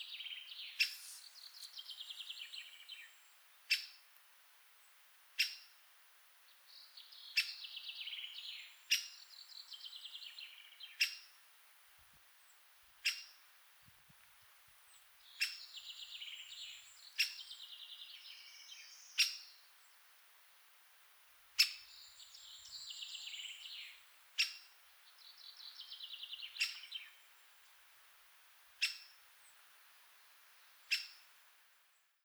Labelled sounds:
Great Spotted Woodpecker (Dendrocopos major)
- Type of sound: call